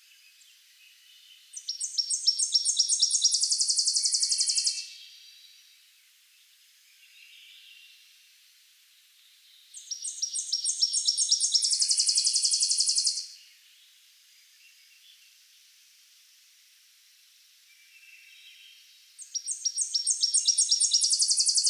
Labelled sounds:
Tennessee Warbler (Leiothlypis peregrina)
- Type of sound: song